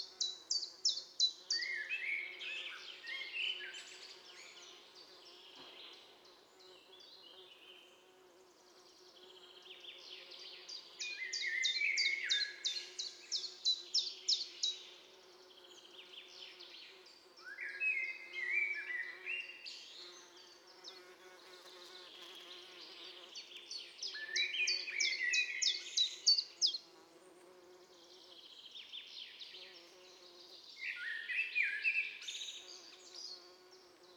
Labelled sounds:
Common Chiffchaff (Phylloscopus collybita)
- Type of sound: song